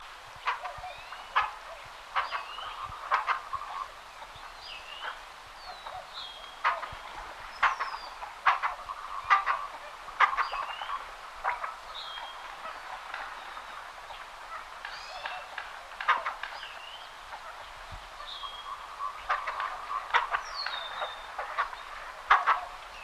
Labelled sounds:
Northern Shoveler (Spatula clypeata)
- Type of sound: ID certainty 100%. (Archiv. tape 500 side A track 256 seq. A)